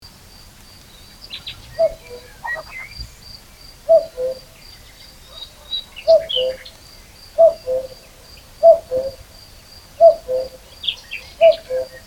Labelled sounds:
Common Cuckoo (Cuculus canorus)
- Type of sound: song
- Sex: male
- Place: Dabravata, Strelcha, Pazardzhik Province, Bulgaria
- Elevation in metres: 480
- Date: 2015-06-15 20:33